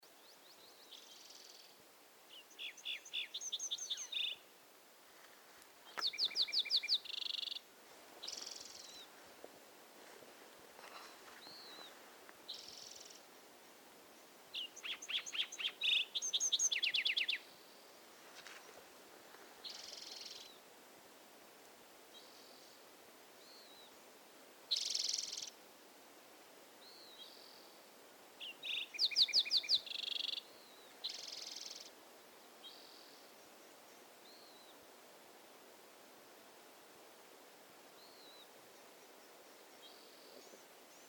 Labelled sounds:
Lark Sparrow (Chondestes grammacus)
- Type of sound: song
- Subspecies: strigatus
- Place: Santa Ana River Valley, San Bernardino Mountains, United States
- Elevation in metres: 1800
- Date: 2001-06-03 07:00
- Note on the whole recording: 1st recording of this individual; is there vocal appropriation of California Scrub-Jay?